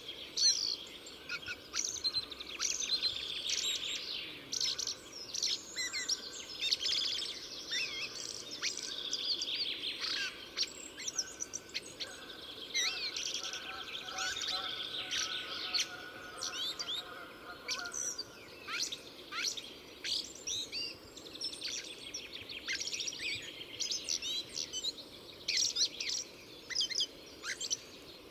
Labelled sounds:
Common Blackbird (Turdus merula)